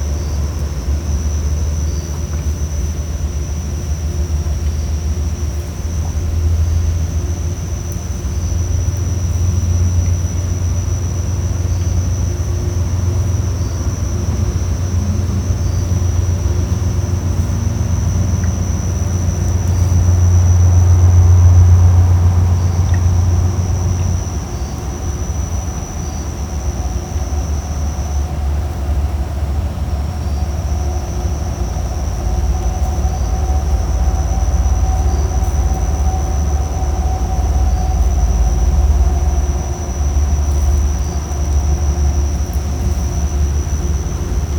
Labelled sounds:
Eunemobius carolinus
- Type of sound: calling song